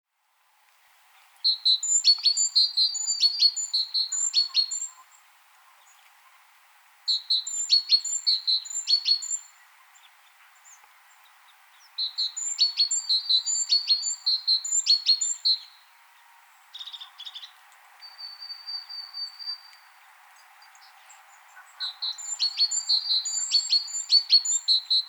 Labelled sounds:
Great Tit (Parus major)
- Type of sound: song
- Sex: male
- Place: Gmina Lipowiec Kościelny (near Lewiczyn), Mława County, Masovian Voivodeship, Poland
- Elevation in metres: 160
- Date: 2014-03-04 10:30
- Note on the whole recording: Same bird XC169922 and XC168923. Habitat: coniferous forest